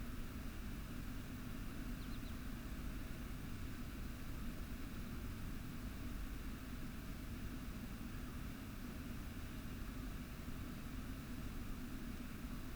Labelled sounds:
Wood Sandpiper (Tringa glareola)
- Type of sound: nocturnal flight call
- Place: Elorrio, Bizkaia., Spain
- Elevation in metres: 240
- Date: 2023-09-12 4:15